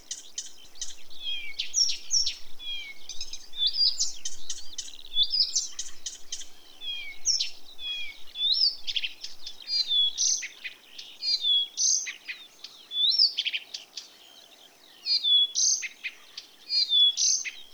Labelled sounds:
Blyth's Reed Warbler (Acrocephalus dumetorum)